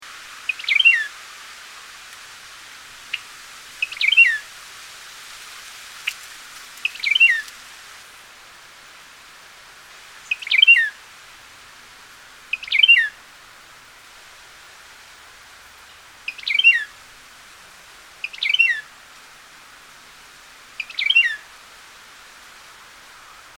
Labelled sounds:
White-bellied Wren (Uropsila leucogastra)
- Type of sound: song
- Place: Quintana Roo, Mexico
- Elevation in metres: 10
- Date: 2012-12-24 08:00